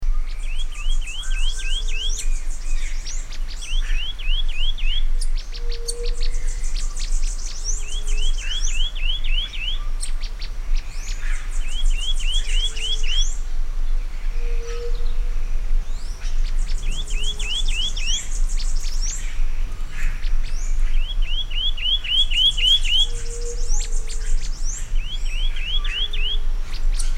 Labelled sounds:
Lemon-chested Greenlet (Hylophilus thoracicus)
- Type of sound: call, song
- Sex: female, male
- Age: adult
- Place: Reserva Ecológica dos Petroleiros, Tinguá, Nova Iguaçu, RJ, Brazil
- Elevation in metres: 100
- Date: 2020-09-07 10:30
- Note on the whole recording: The couple was foraging together